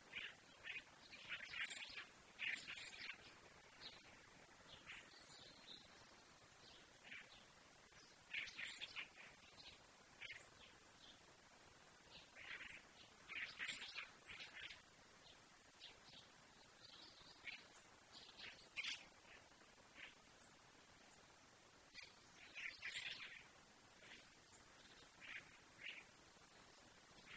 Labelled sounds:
Common Starling (Sturnus vulgaris)